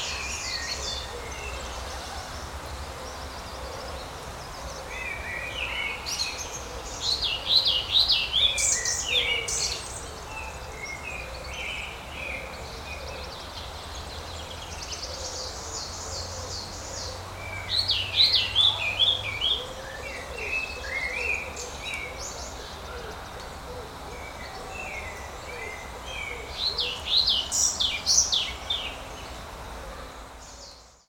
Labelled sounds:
Atlas Pied Flycatcher (Ficedula speculigera)
- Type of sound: song